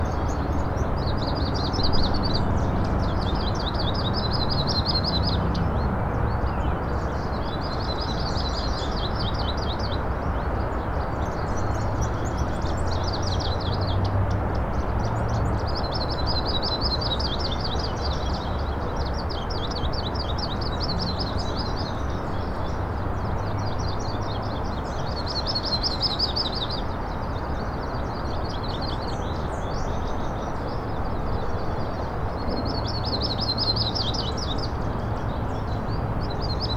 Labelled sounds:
Myrtle Warbler (Setophaga coronata)
- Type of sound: song
- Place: Poudre Trail - Riverbend Ponds, Fort Collins, Larimer Cty., Colorado, United States
- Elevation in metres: 1495
- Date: 2012-04-25 08:03
- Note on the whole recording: this is a continuation of file XC103329 - same individual, same session